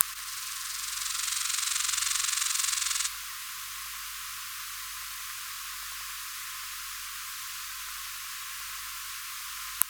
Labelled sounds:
Lesser Predatory Bush-cricket (Saga campbelli)
- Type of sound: calling song
- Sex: male
- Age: adult
- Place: Thessaloniki, Umg. Thessaloniki, Greece
- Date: 1987-08-14
- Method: studio recording
- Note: Filename: saca8702.wav; tape no.: U42/85r